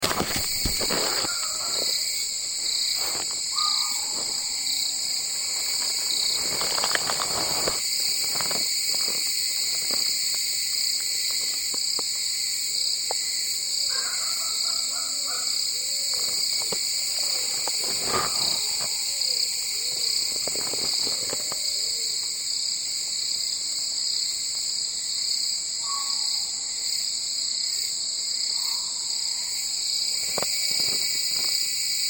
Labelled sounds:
Vanuatu Megapode (Megapodius layardi)
- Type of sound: call
- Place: Loru, Espiritu Santo, Vanuatu
- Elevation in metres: 50
- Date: 2010-03-13